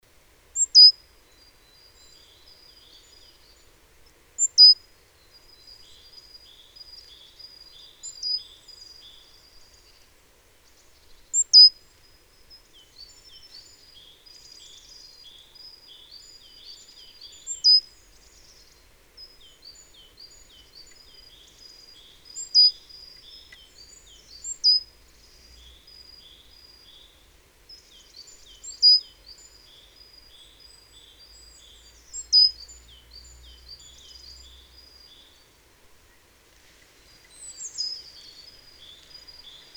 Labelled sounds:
Great Tit (Parus major)
- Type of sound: imitation
- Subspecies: major
- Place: Jabłonna (near Gmina Jabłonna), Legionowo County, Masovian Voivodeship, Poland
- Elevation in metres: 80
- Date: 2013-03-03 15:30
- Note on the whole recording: Hostile song - mimicry Short-toed Treecreeper (present 20m by side), misdirected to Eurasian Nuthatch